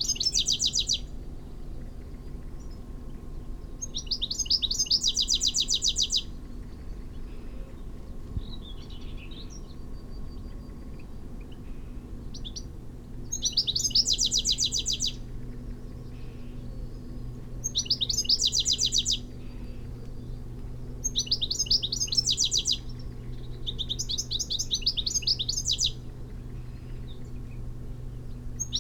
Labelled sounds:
European Goldfinch (Carduelis carduelis)